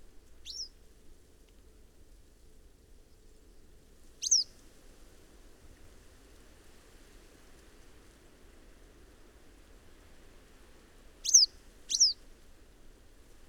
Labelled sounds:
Western Yellow Wagtail (Motacilla flava)